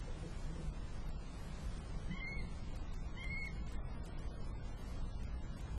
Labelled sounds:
Little Grebe (Tachybaptus ruficollis)
- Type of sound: nocturnal flight call
- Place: Lochousice, Plzeň-sever, Plzeňský kraj, Czech Republic
- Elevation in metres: 400
- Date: 2022-03-23 00:10
- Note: Probably night flight unspecified